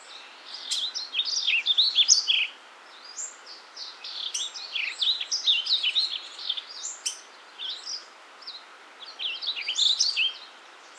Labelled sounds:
Warbling Vireo (Vireo gilvus)
- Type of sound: song